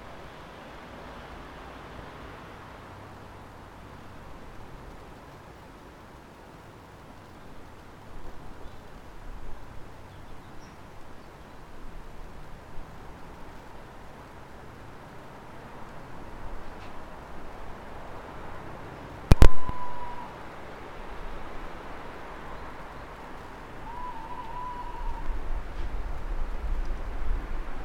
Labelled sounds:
Tawny Owl (Strix aluco)
- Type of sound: song